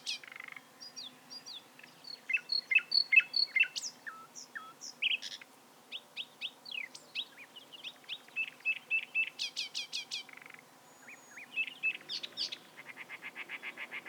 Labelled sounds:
Common Nightingale (Luscinia megarhynchos)
- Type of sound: song